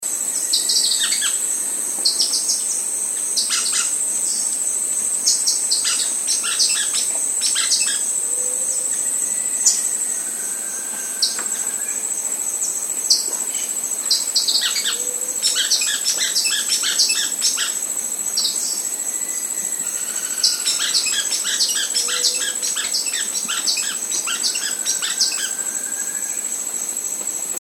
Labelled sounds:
Scarlet-browed Tanager (Heterospingus xanthopygius)
- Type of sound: song
- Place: RNA El Paujil, Serrania de las Quinchas, Santander, Colombia
- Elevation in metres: 300
- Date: 2007-02-03 16:31